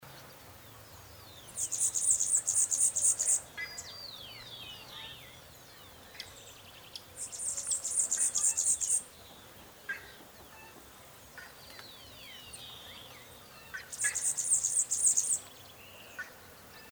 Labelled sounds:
Bananaquit (Coereba flaveola)
- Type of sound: call, song
- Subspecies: columbiana
- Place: Finca Getsemani - Garzón, Huila, Colombia
- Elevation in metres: 1500
- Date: 2021-02-12 15:00